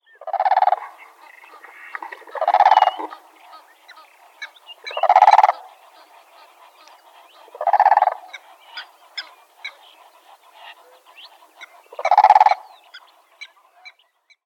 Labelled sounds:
Blue Crane (Grus paradisea)
- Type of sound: call
- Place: Emthanjeni Local Municipality, Bo-Karoo, Northern Cape, South Africa
- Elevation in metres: 1300
- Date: 2020-10-16 17:00
- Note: Single bird calling near river